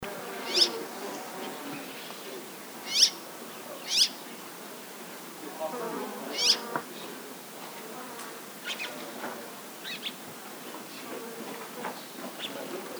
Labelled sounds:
Rock Sparrow (Petronia petronia)
- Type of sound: call
- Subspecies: brevirostris
- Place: North of Hong Yuan, Sichuan, China
- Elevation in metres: 3500
- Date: 2014-06-08 15:58